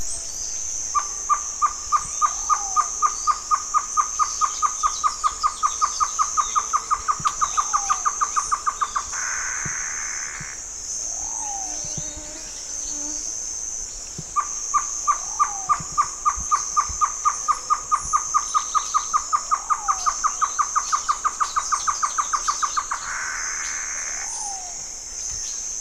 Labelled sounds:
Great Antshrike (Taraba major)
- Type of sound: song
- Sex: male
- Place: Caracaraí, Roraima, Brazil
- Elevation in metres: 100
- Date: 2016-01-22 09:00